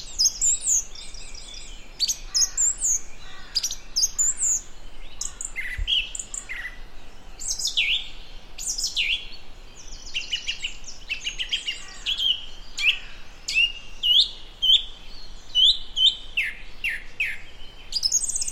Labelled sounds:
Song Thrush (Turdus philomelos)
- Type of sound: song